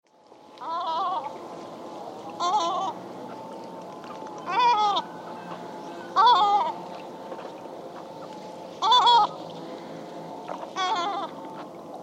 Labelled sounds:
Yellow-legged Gull (Larus michahellis)
- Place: Touza das Aceñas, O Carreirón, Arousa, Pontevedra, Galicia, Spain
- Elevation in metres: 0
- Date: 2022-01-29 18:00